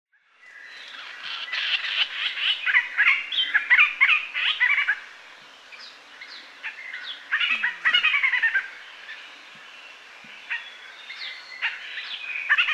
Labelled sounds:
Grey-olive Greenbul (Phyllastrephus cerviniventris)
- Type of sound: song
- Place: Mutinondo Wilderness area, Northern Province, Zambia
- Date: 2016-09-14 06:00